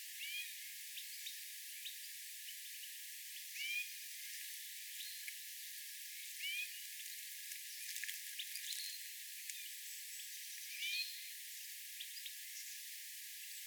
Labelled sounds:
European Goldfinch (Carduelis carduelis)